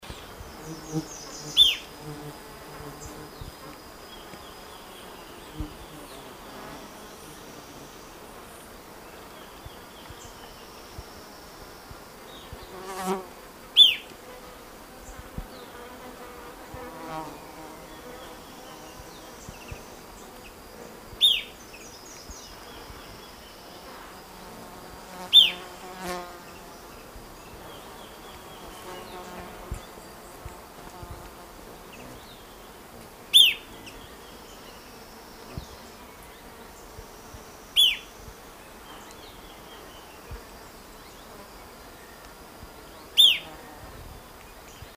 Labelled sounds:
Pale-edged Flycatcher (Myiarchus cephalotes)
- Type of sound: call
- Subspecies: cephalotes
- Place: Colombia RNA Arrierito Antioqueño, Anorí, Antioquia, Colombia
- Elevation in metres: 1800
- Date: 2009-02-11 11:00